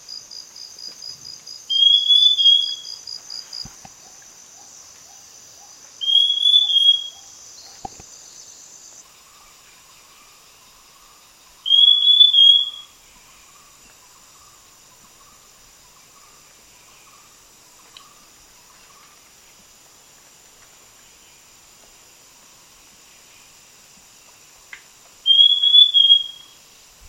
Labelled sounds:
Spot-necked Babbler (Stachyris strialata)
- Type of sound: song
- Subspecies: strialata
- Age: adult
- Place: Tapan Road, West Sumatra, Sumatra, Indonesia
- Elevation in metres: 1100
- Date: 2016-04-21 10:30